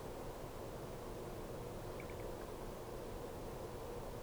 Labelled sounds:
Black-billed Cuckoo (Coccyzus erythropthalmus)
- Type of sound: nocturnal flight call
- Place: Elkins Park, PA, United States
- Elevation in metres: 60
- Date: 2019-05-23 12:08